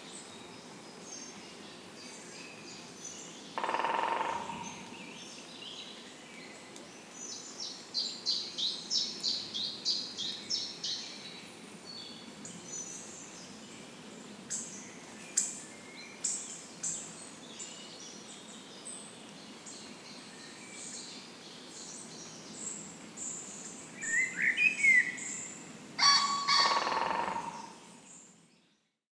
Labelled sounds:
Great Spotted Woodpecker (Dendrocopos major)
- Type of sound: drumming